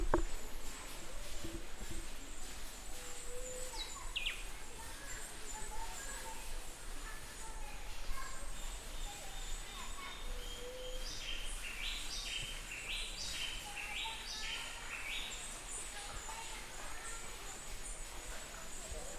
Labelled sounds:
Buff-breasted Wren (Cantorchilus leucotis)
- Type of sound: call
- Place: Quebrada Valencia, Guachaca river, Santa Marta, Magdalena, Colombia
- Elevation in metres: 70
- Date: 2017-01-04 08:30